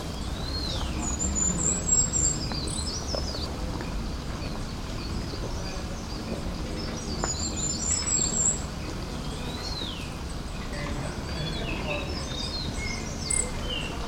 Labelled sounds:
Tawny-breasted Parrotfinch (Erythrura hyperythra)
- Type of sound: flight call
- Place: Gunug Gede National Park, java, Indonesia
- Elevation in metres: 2300
- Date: 2017-08-23 08:00
- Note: Flight call on second 3 and 13 on the record